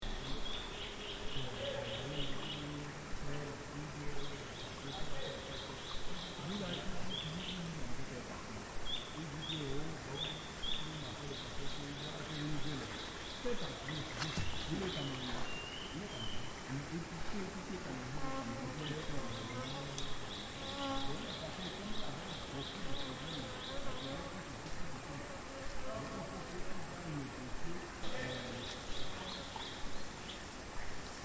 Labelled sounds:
Buff-throated Apalis (Apalis rufogularis)
- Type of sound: song
- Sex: male
- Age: adult
- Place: Lobeke National Park, park entry, Cameroon
- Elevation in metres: 500
- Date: 2019-03-15 17:00
- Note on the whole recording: Heard on forest interior near a small creek, from canopy. Recording distance was 25 meters for me